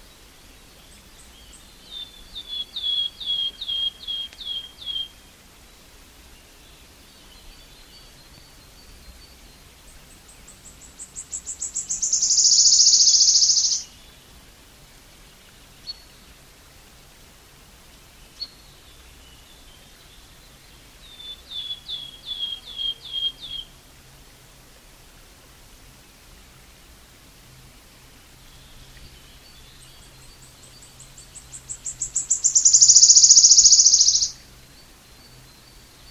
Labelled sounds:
Wood Warbler (Phylloscopus sibilatrix)